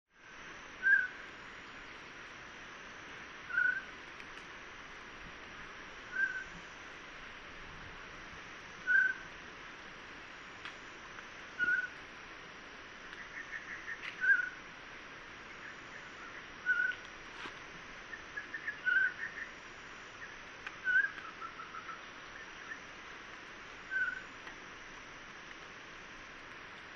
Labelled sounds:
Equatorial Akalat (Sheppardia aequatorialis)